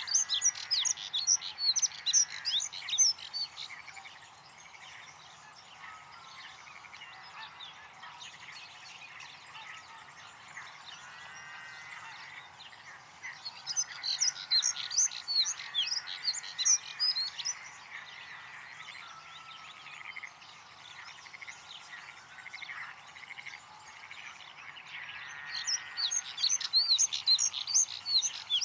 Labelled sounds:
Moussier's Redstart (Phoenicurus moussieri)
- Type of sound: song